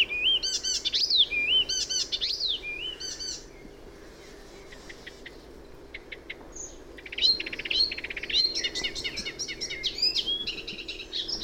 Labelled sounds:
Icterine Warbler (Hippolais icterina)
- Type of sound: song